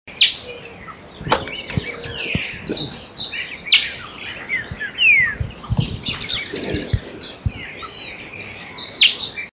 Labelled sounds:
Cinereous Finch (Piezorina cinerea)
- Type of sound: call
- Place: Bosque de Pómac, north of Chiclayo, Lambayeque, Peru
- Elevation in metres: 100
- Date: 2007-01-05 16:00